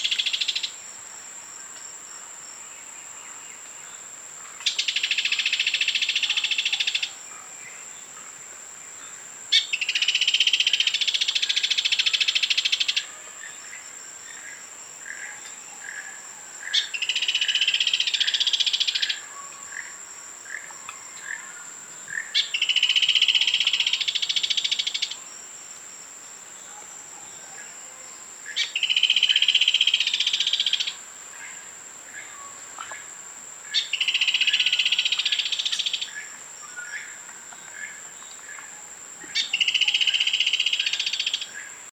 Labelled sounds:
Trilling Gnatwren (Ramphocaenus melanurus)
- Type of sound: call